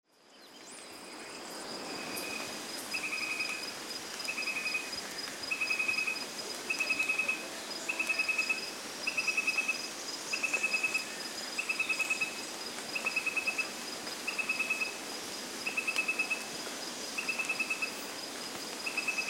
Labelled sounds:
White-crowned Tapaculo (Scytalopus atratus)
- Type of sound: song
- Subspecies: atratus
- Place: ACP Amuicha Entza, Zamora, Zamora Chinchipe, Ecuador
- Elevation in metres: 1700
- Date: 2013-12-21 06:30